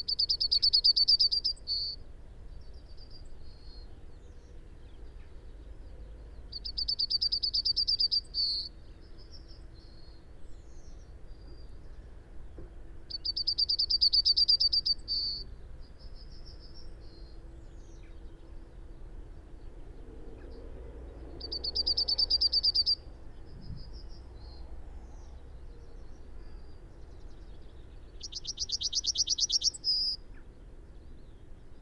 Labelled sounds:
Yellowhammer (Emberiza citrinella)
- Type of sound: song